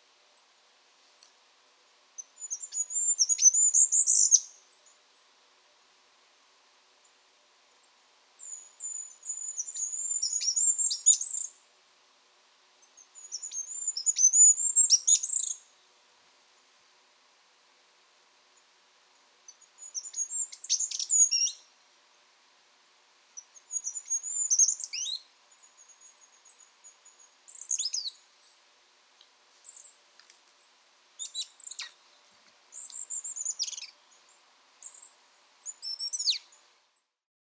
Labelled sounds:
Goldcrest (Regulus regulus)
- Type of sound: song